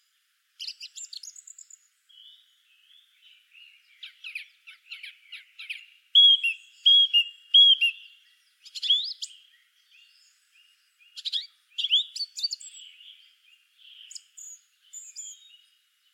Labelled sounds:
Song Thrush (Turdus philomelos)
- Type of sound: song